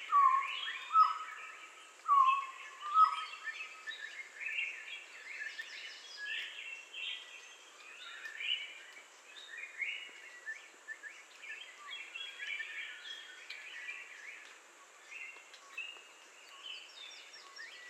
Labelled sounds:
Resplendent Quetzal (Pharomachrus mocinno)